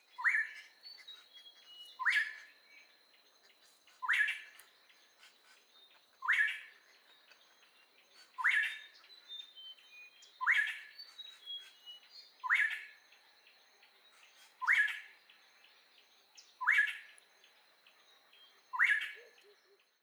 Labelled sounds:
Yellow-crowned Gonolek (Laniarius barbarus)
- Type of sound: song
- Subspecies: barbarus
- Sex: female, male
- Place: Mako, Kédougou, Senegal
- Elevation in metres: 100
- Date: 2018-03-01 08:30